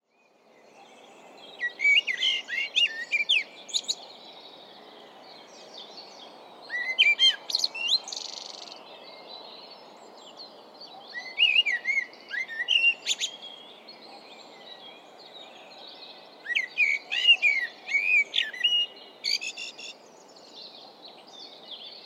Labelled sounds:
Common Blackbird (Turdus merula)
- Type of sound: song
- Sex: male
- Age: adult
- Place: Paseo do Ameneiral, Bertamiráns, Ames, Galicia, Spain
- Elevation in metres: 30
- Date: 2024-03-16 06:30
- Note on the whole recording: SNR 50 (ISO/ITU). HPF 300 Hz